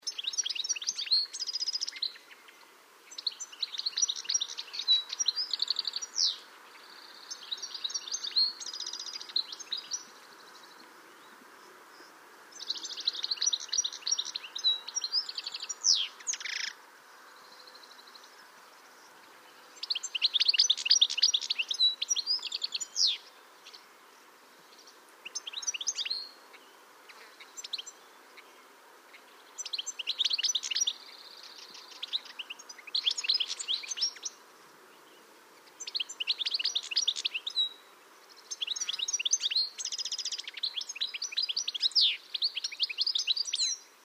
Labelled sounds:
European Goldfinch (Carduelis carduelis)
- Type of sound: song
- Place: Bellaguarda, Les Garrigues, Catalunya, Spain
- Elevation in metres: 650
- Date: 2011-06-26 8:32